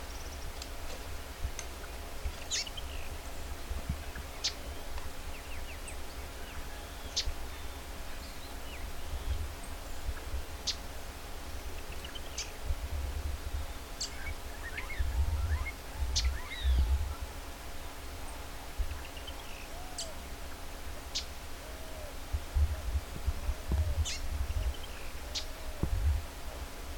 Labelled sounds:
White-naped Seedeater (Sporophila fringilloides)
- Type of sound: call
- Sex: male
- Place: Caracaraí, Roraima, Brazil
- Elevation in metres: 60
- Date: 2018-01-27 06:30